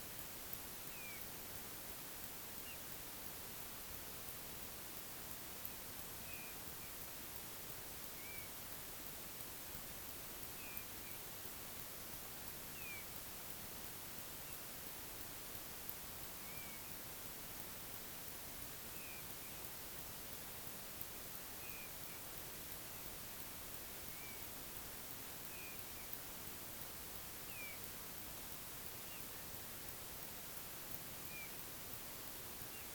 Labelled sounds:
Eurasian Bullfinch (Pyrrhula pyrrhula)